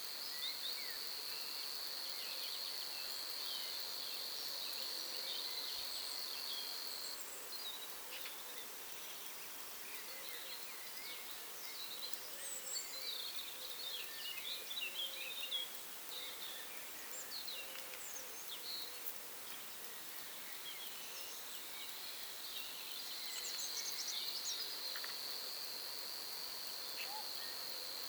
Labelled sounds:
Savi's Warbler (Locustella luscinioides)